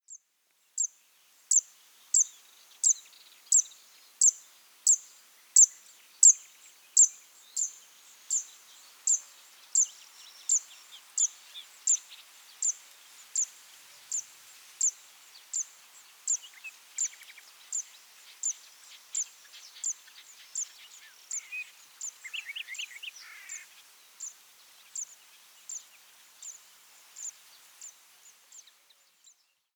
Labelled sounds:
Zitting Cisticola (Cisticola juncidis)
- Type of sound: song
- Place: Arles, Bouches-du-Rhône, Provence-Alpes-Côte d'Azur, France
- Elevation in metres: 0
- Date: 2020-06-03 08:00
- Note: MixPre 3 II / SennheiserME66-K6 ; High Pass Filter 4000Hz 6db